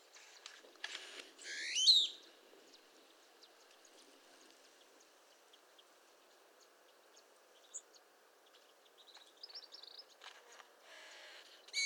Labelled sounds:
Great-tailed Grackle (Quiscalus mexicanus)
- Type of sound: song